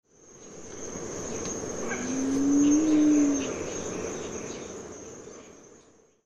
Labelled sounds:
Pacific Imperial Pigeon (Ducula pacifica)
- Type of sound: call, song
- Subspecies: pacifica
- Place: Avatiu Valley, Avarua, Rarotonga, Cook Islands, New Zealand
- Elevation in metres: 200
- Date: 2012-08-01 15:55
- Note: Bird singing in dense hibiscus scrub and secondary forest on a hillside. Recording equipment: Telinga Pro 7 Stereo Dat Mic, Sound devices 702